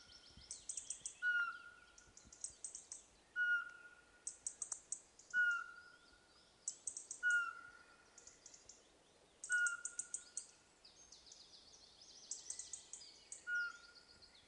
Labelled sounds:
Eurasian Pygmy Owl (Glaucidium passerinum)
- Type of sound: song
- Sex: male
- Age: adult
- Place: Breisgau-Hochschwarzwald (near Friedenweiler), Freiburg, Baden-Württemberg, Germany
- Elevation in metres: 950
- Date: 2020-04-11 09:00